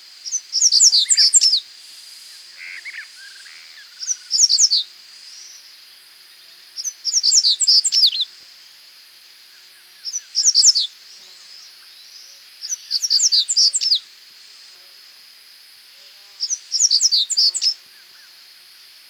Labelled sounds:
Double-collared Seedeater (Sporophila caerulescens)
- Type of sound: song